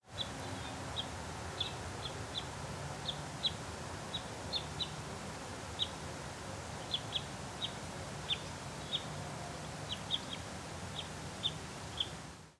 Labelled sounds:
Parrot Crossbill (Loxia pytyopsittacus)
- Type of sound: flight call
- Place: Kåddis, Umeå, Västerbottens län, Sweden
- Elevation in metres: 60
- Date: 2022-08-09 08:00